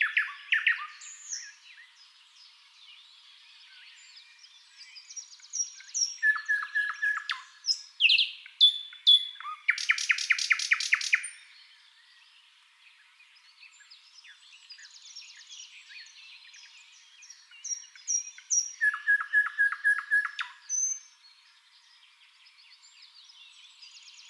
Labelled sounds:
Thrush Nightingale (Luscinia luscinia)
- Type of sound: song